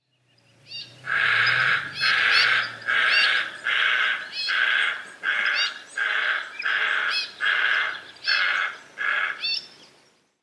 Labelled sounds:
White-faced Heron (Egretta novaehollandiae)
- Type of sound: song
- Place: Bowra Station, near Cunnamulla, Queensland, Australia
- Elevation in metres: 200
- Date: 2015-10-15 16:00